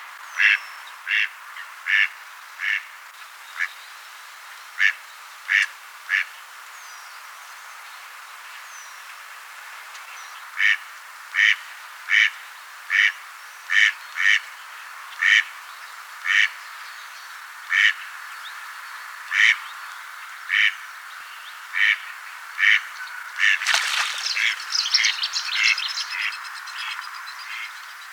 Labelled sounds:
Mallard (Anas platyrhynchos)
- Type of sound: call
- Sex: male
- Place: Padule di Scarlino, Grosseto, Italy
- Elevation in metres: 0
- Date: 2007-03-26 06:30